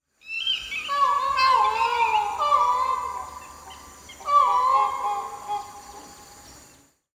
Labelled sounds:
Green Peafowl (Pavo muticus)
- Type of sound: song
- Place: Huai Kha Khaeng Wildlife Sanctuary, Amphoe Mae Poen, Chang Wat Nakhon Sawan, Thailand
- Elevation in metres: 220
- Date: 2014-12-07 16:30